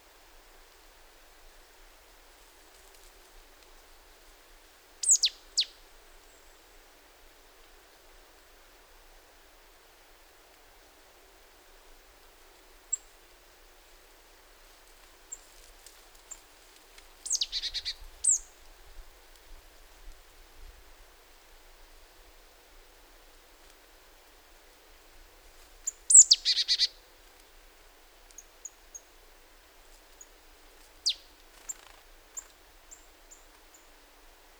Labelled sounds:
Marsh Tit (Poecile palustris)
- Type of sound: call